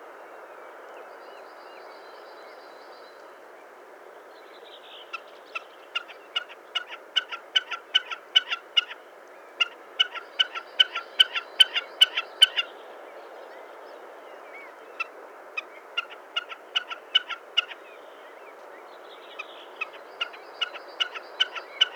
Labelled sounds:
Common Snipe (Gallinago gallinago)
- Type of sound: call